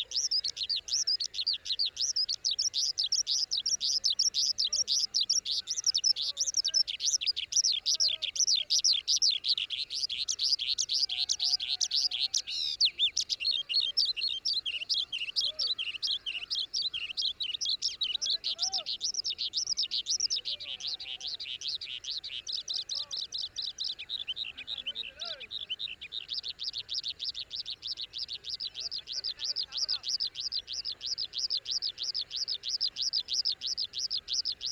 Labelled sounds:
Oriental Skylark (Alauda gulgula)
- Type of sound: song